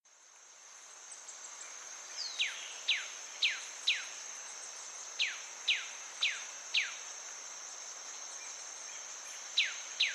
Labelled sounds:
Red-eyed Puffback (Dryoscopus senegalensis)
- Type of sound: song
- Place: Obala, Centre, Cameroon
- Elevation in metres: 550
- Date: 2014-12-13 09:30